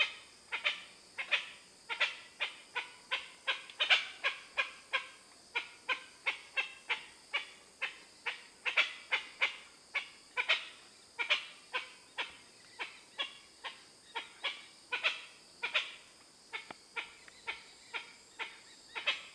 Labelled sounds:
Brown-mandibled Aracari (Pteroglossus mariae)
- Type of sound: call